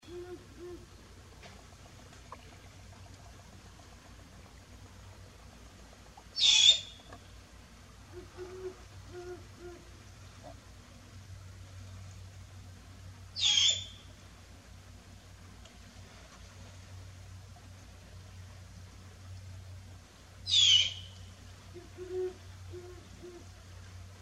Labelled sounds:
Great Horned Owl (Bubo virginianus)
- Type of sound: begging call, duet, song
- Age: adult, juvenile
- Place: Cottam Point, Nanoose Bay, Nanaimo, British Columbia, Canada
- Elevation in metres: 10
- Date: 2022-09-12 23:00
- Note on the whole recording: Juvenile begging (screeching) halfway up a conifer by the water, adult song much quieter and high in the conifers. No filtering or modification of sound